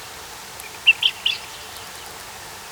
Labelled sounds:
Japanese Quail (Coturnix japonica)
- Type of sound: flight call, nocturnal flight call
- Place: Kabansky District, Buryatiya Republits, Russian Federation
- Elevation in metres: 460
- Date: 2019-06-22 05:00